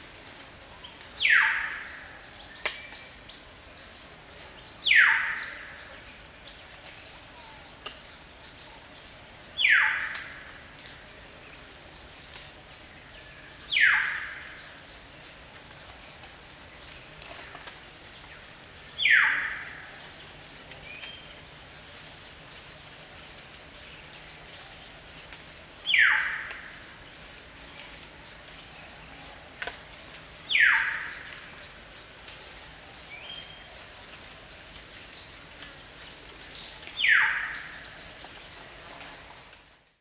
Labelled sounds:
Black-hooded Oriole (Oriolus xanthornus)